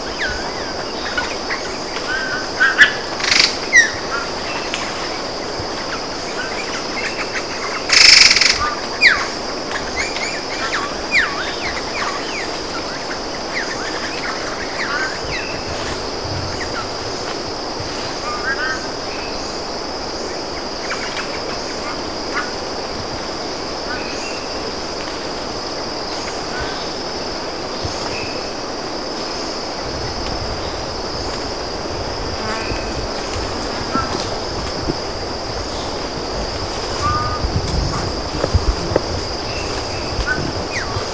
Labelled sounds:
Rufous-vented Laughingthrush (Pterorhinus gularis)
- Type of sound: call